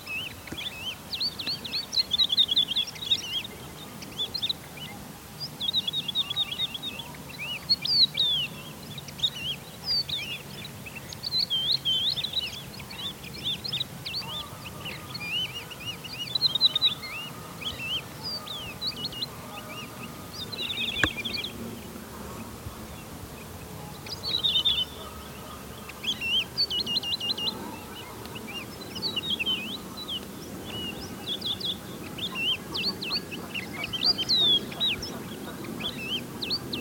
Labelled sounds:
Woodlark (Lullula arborea)